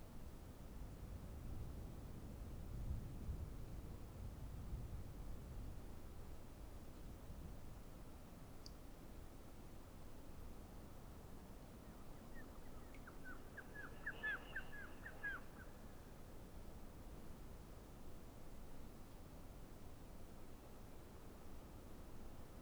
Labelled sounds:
Fuegian Snipe (Gallinago stricklandii)
- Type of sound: nocturnal flight call